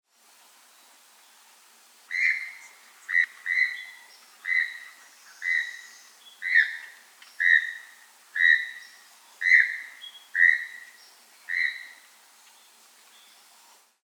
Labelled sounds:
Choco Toucan (Ramphastos brevis)
- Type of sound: song
- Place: Reserva Las Tangaras, Mindo, Pichincha, Ecuador
- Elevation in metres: 1400
- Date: 2013-12-06 08:36
- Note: Habitat: edge of old pasture, second growth